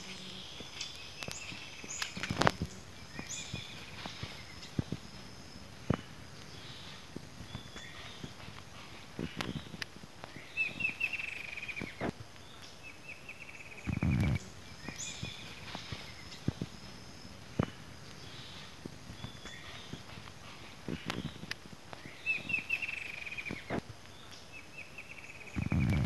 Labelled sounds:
Rufous-margined Antwren (Herpsilochmus rufimarginatus)
- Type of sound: song
- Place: Sendero Macucu, Iguazú Falls, Argentina
- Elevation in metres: 200
- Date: 2019-05-02 11:00
- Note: Record made with the cell phone. The recording was edited